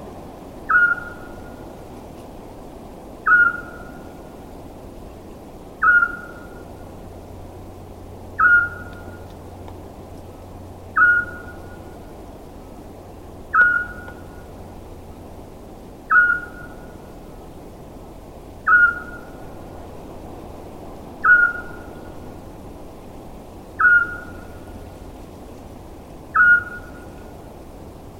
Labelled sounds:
Eurasian Scops Owl (Otus scops)
- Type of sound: song